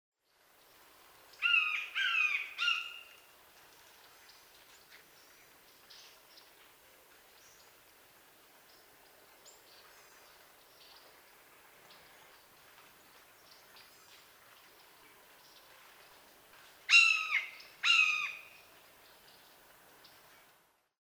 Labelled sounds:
Blue Jay (Cyanocitta cristata)
- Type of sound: call
- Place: Oak Hammock Trail, Merritt Island NWR, Brevard County, Florida, United States
- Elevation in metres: 0
- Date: 2014-01-19 08:31
- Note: Red-shouldered Hawk imitation